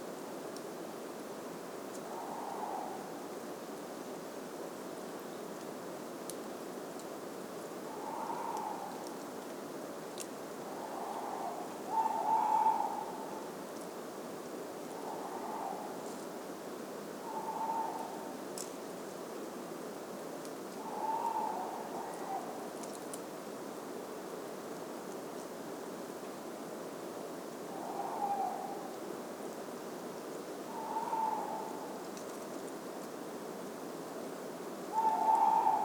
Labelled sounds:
Tawny Owl (Strix aluco)
- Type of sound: song